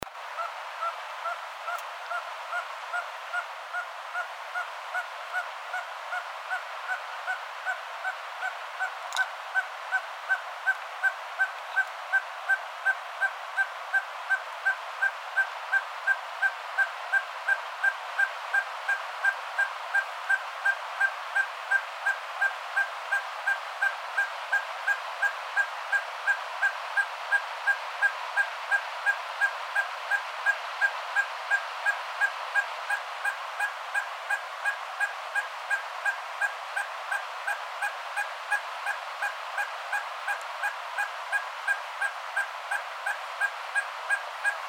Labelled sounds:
Large-footed Tapaculo (Scytalopus macropus)
- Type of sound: song
- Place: Bosque Unchog, Huanuco dept., Peru
- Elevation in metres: 3150
- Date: 2010-05-26 11:20
- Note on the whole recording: Response to more playback. Same as singing bird in previous cut. Slightly off-mic